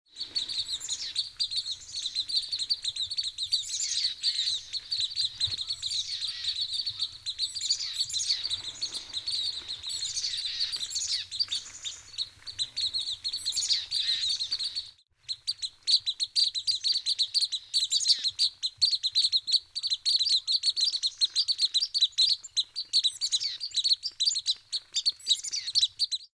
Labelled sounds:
Pygmy Nuthatch (Sitta pygmaea)
- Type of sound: call
- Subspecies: melanotis
- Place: Okanogan Co., Washington, United States
- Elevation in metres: 1000
- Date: 2010-01-30 12:20
- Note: Brought in by pygmy-owl imitation